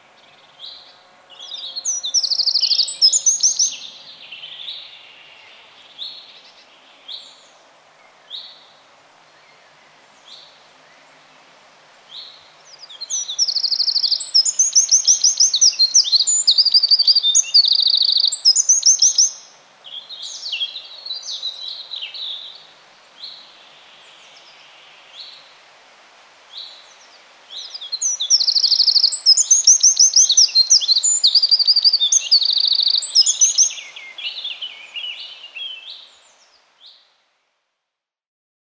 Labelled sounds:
Eurasian Wren (Troglodytes troglodytes)
- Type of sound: song